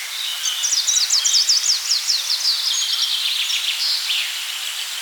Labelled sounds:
Greenish Warbler (Phylloscopus trochiloides)
- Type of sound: song
- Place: Hrubý Jeseník, Moravskoslezský kraj, Czech Republic
- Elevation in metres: 1300
- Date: 2022-06-18 12:00
- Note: the same individual as in the recording XC758032 and probably the same as in XC758033